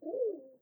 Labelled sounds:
Common Ostrich (Struthio camelus)
- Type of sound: "Boo"
- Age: adult
- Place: Valley Mills, Bosque County, Texas, United States
- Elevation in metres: 200
- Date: 2021-10-28 16:30